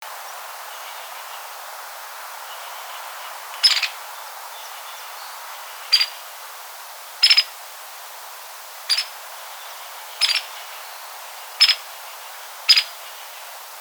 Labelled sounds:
White-headed Woodpecker (Leuconotopicus albolarvatus)
- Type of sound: call
- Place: Camp Polk Meadow Preserve, Sisters, Deschutes County, Oregon, United States
- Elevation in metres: 900
- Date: 2020-02-29 13:42